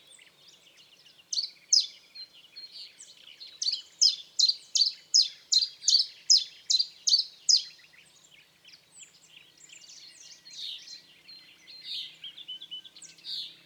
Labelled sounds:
Common Chiffchaff (Phylloscopus collybita)
- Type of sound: song